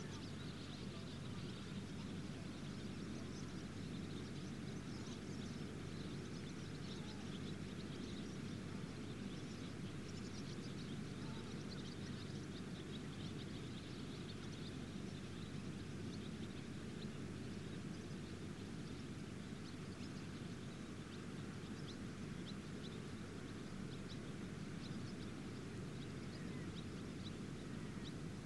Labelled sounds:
Barn Swallow (Hirundo rustica)
- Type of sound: call